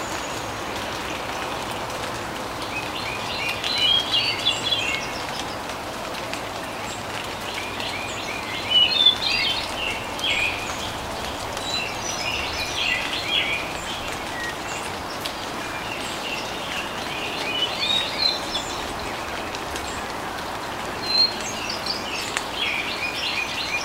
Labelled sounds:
Hermit Thrush (Catharus guttatus)
- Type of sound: song